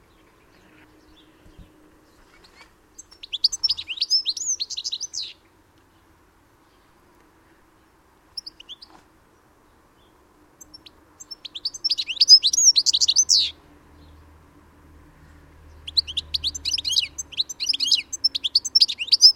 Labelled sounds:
European Goldfinch (Carduelis carduelis)
- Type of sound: song
- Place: Moirans (Isere), France
- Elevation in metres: 215
- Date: 2003-03-03 10:00